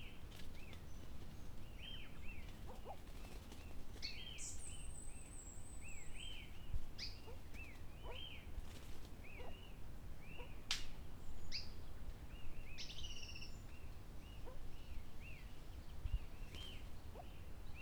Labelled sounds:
Chucao Tapaculo (Scelorchilus rubecula)